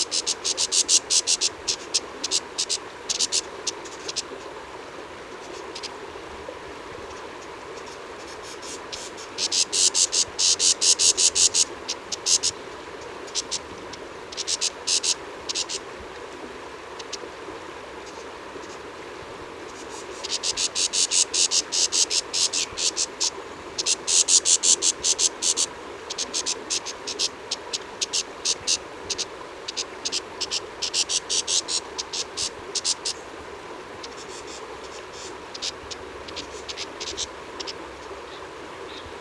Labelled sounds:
Tasmanian Scrubwren (Sericornis humilis)
- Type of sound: call